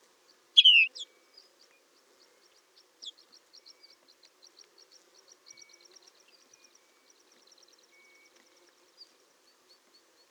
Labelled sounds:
Lapland Longspur (Calcarius lapponicus)